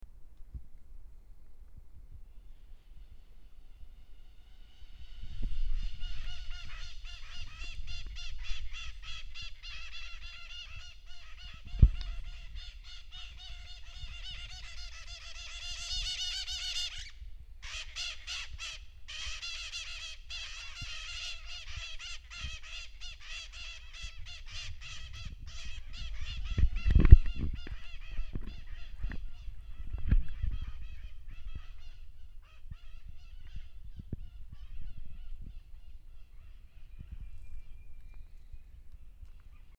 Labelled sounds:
Scarlet-fronted Parakeet (Psittacara wagleri)
- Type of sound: flight call
- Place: Sierra Nevada de Santa Marta, Magdalena, Colombia
- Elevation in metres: 2300
- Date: 2008-01-31 13:30
- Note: This species was very present at Santa Marta, in contrast to the SaMa Parakeet!